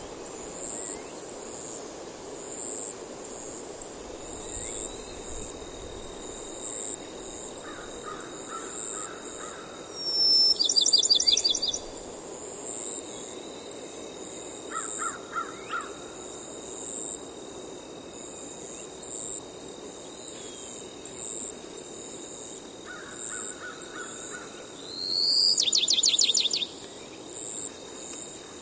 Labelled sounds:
Bachman's Sparrow (Peucaea aestivalis)
- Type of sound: song